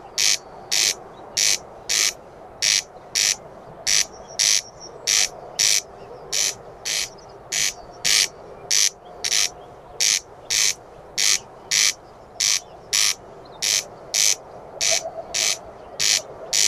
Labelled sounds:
Corn Crake (Crex crex)
- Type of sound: song